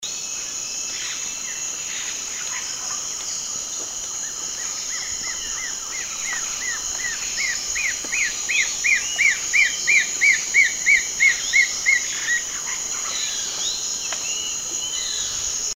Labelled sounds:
Rufous-capped Nunlet (Nonnula ruficapilla)
- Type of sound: song
- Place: San Lorenzo, Loreto, Peru
- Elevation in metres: 160
- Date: 2013-06-09 07:00